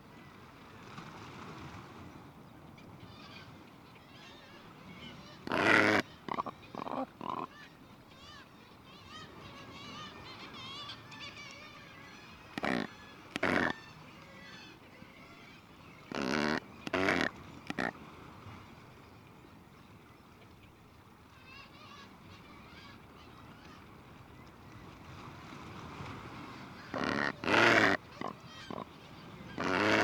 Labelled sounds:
European Shag (Gulosus aristotelis)
- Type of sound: call